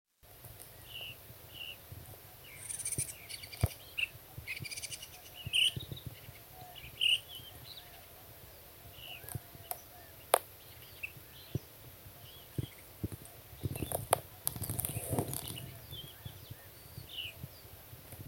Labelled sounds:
Ash-throated Flycatcher (Myiarchus cinerascens)
- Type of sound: call
- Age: adult, juvenile
- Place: Cibola, La Paz County, Arizona, United States
- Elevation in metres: 70
- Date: 2020-05-20 06:30
- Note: Interaction calls between and Ash-throated Flycatcher family group, four total birds, two adults and two juveniles in one small mesquite, located in the middle of a stand of bigger planted mesquite trees in a conservation area. Recording unmodified